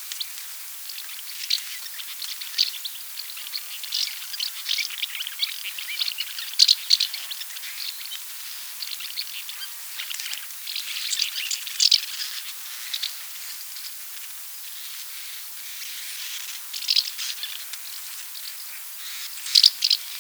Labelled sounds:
Common House Martin (Delichon urbicum)